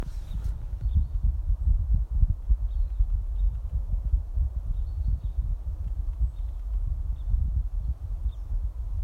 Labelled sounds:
Parrot Crossbill (Loxia pytyopsittacus)
- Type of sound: flight call
- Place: Silkeborg, Silkeborg Municipality, Central Denmark Region, Denmark
- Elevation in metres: 40
- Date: 2020-02-05 10:15